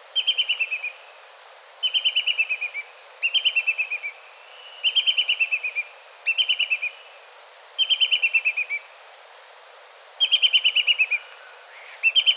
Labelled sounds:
White-throated Kingfisher (Halcyon smyrnensis)
- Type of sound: song